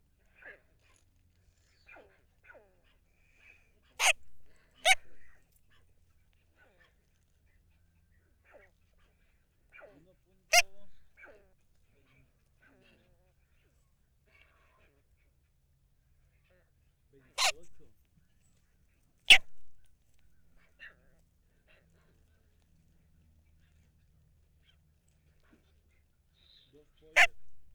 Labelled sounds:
Brown Pelican (Pelecanus occidentalis)
- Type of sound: call
- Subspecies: californicus
- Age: nestling
- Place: Topolobampo, Ahome, Sinaloa, Mexico
- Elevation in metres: 40
- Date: 2020-03-27 08:00